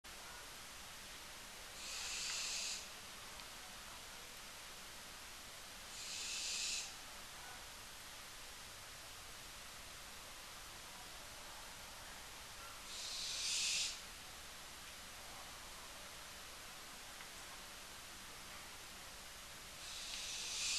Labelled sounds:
Western Barn Owl (Tyto alba)
- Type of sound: begging call
- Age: juvenile
- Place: palomares del río, sevilla, andalucía, Spain
- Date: 2016-06-28